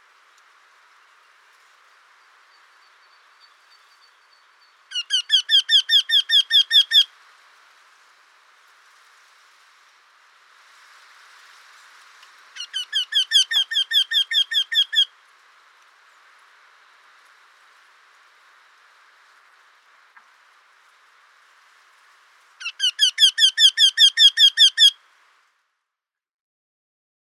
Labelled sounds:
Eurasian Wryneck (Jynx torquilla)
- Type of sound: song